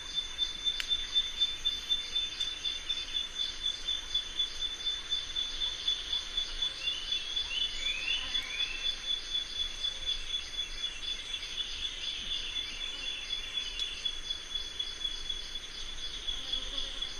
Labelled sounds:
Olive-green Camaroptera (Camaroptera chloronota)